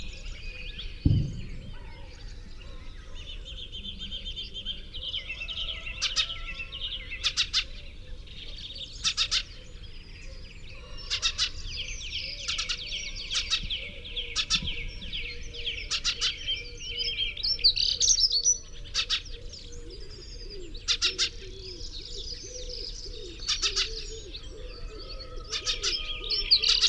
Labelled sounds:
Eurasian Tree Sparrow (Passer montanus)
- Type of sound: call
- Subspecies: montanus
- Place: Ryedale District (near Helperthorpe), North Yorkshire, England, United Kingdom
- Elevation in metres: 80
- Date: 2009-03-22